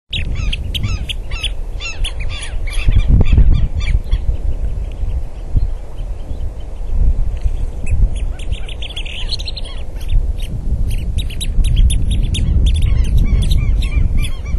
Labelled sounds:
Collared Plover (Charadrius collaris)
- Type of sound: song
- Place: Colonia Itapebí - Salto, Uruguay
- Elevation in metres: 110
- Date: 2015-08-25 10:00